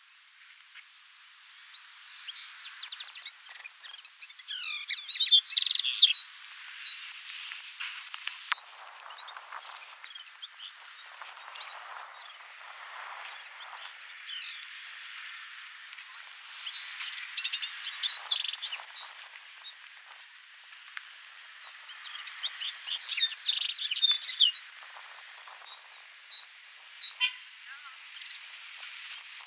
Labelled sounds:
Syrian Serin (Serinus syriacus)
- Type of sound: call